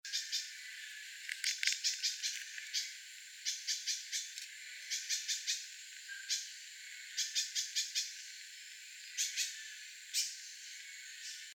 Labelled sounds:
Little Spiderhunter (Arachnothera longirostra)
- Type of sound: call
- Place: Bicholim (near Usgao), North Goa, Goa, India
- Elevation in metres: 20
- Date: 2016-08-27 13:30